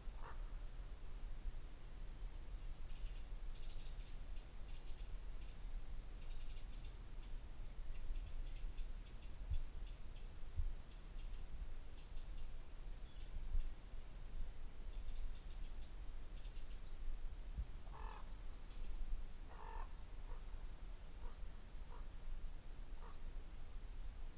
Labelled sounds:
Northern Raven (Corvus corax)
- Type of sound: call